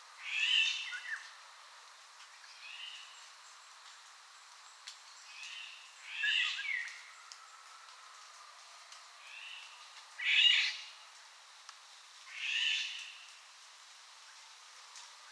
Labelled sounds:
Eurasian Golden Oriole (Oriolus oriolus)
- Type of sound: call